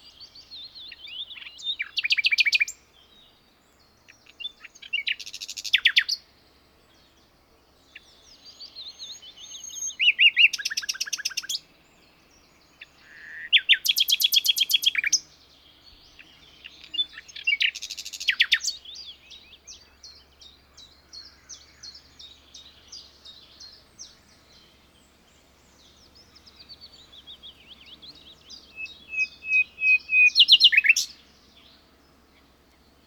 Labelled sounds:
Common Nightingale (Luscinia megarhynchos)
- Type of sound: song